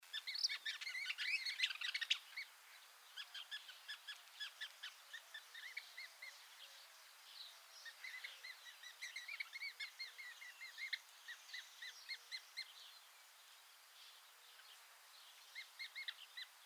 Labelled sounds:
Western Kingbird (Tyrannus verticalis)
- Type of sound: call, interaction calls
- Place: Rodeo, Hidalgo County, New Mexico, United States
- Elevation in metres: 1200
- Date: 2011-07-09 07:57